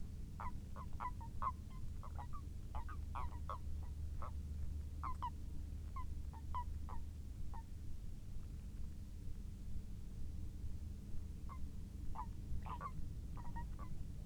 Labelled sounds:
Common Toad (Bufo bufo)
- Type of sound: advertisement call